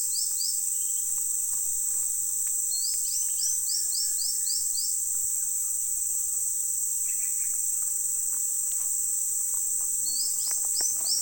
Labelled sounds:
Red-throated Sunbird (Anthreptes rhodolaemus)
- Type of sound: song